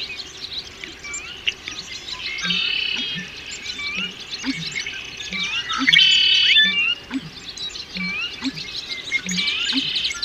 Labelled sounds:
American Bittern (Botaurus lentiginosus)
- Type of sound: song